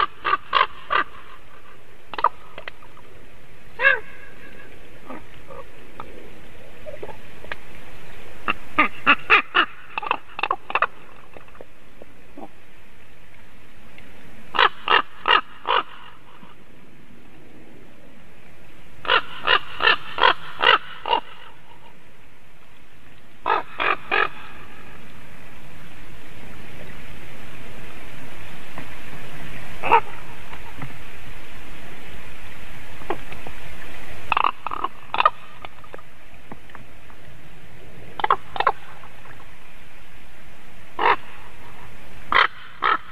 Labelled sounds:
Northern Raven (Corvus corax)